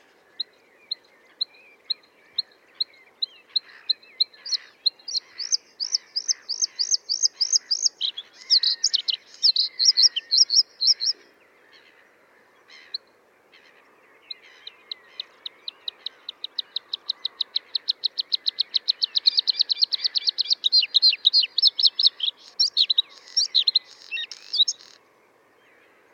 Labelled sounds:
Bluethroat (Luscinia svecica)
- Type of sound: song